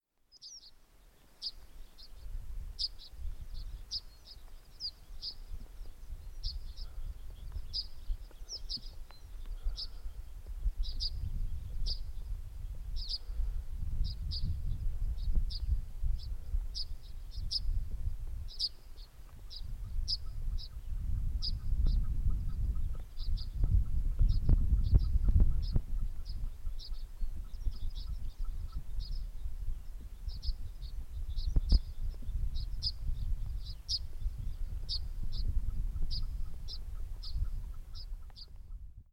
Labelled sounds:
Blyth's Pipit (Anthus godlewskii)
- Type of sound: alarm call
- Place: Mukhar Shivert Ice Canyon, Mongolia
- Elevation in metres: 2200
- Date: 2019-07-11 06:30
- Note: Agitation calls of one bird flying over and another nearby. Nest presumably nearby too